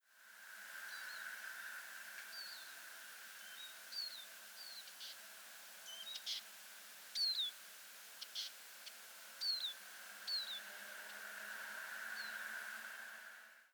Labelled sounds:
Eurasian Siskin (Spinus spinus)
- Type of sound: flight call
- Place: Tychy Hetmańska (near Tychy), Tychy, śląskie, Poland
- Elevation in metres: 260
- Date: 2019-11-24 07:00